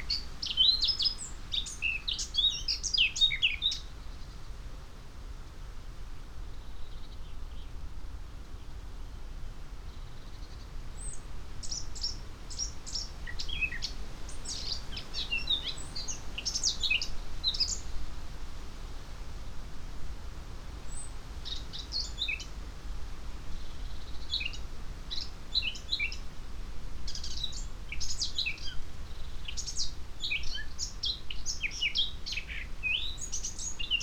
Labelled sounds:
Eurasian Blackcap (Sylvia atricapilla)